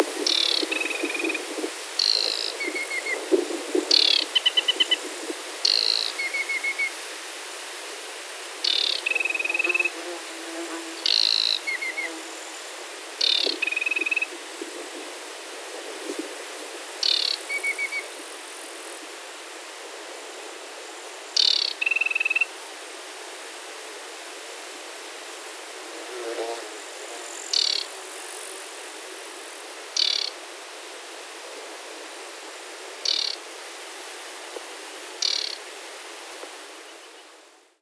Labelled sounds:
Aquatic Warbler (Acrocephalus paludicola)
- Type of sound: song
- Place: Biebrza, Bagno Ławki (Ławki Swamp), Lower Biebrza Basin, Długa Luka, Poland
- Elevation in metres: 100
- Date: 2017-07-18 11:00
- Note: High pass filter 300 Hz. ZOOM H1